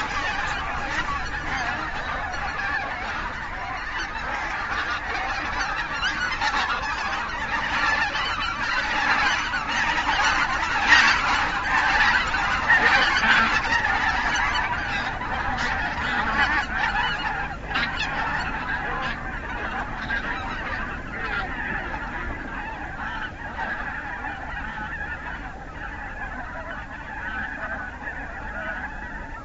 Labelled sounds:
Greater White-fronted Goose (Anser albifrons)
- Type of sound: call